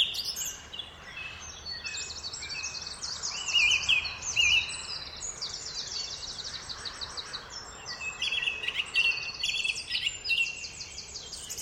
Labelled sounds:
Song Thrush (Turdus philomelos)
- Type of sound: song